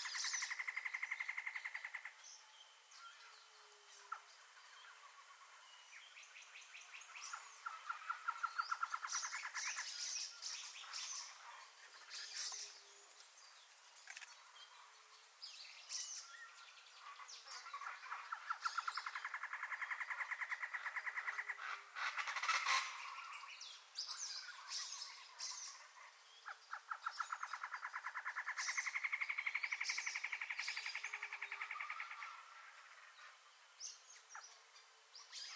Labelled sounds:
Citreoline Trogon (Trogon citreolus)
- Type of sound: song